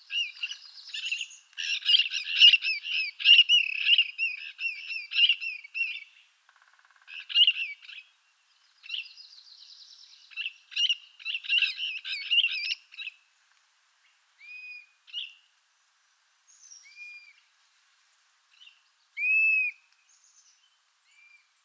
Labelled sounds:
Dusky-capped Flycatcher (Myiarchus tuberculifer)